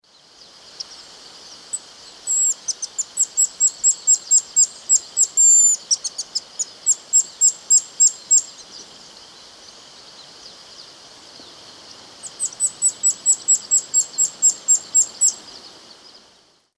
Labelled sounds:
Masked Mountain Tanager (Tephrophilus wetmorei)
- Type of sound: song
- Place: Azuay: upper Gualaceo-Limón road, Ecuador
- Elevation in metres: 3300